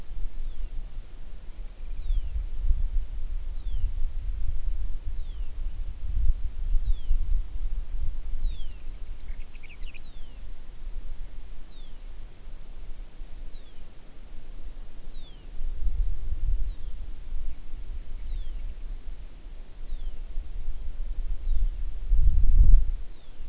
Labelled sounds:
Horsfield's Bronze Cuckoo (Chrysococcyx basalis)
- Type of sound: song
- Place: Pungalina Seven-Emu Swamp, Calvert, Northern Territory, Australia
- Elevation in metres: 30
- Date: 2012-07-05 15:12
- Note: Acoustic recorder recording for 10 days. Habitat Eucalyptus Forest on Sand Plain. Underneath Wattle and Spinifex